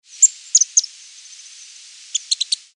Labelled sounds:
White-crested Tyrannulet (Serpophaga subcristata)
- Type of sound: call
- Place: San Lorenzo, Salta, Argentina
- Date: 1998-07-28